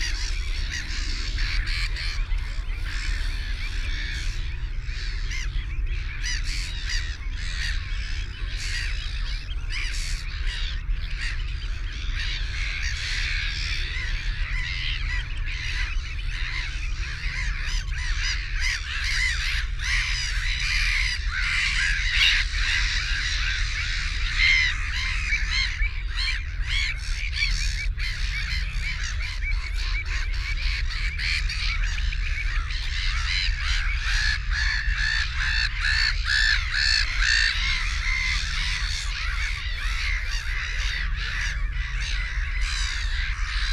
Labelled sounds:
Black-headed Gull (Chroicocephalus ridibundus)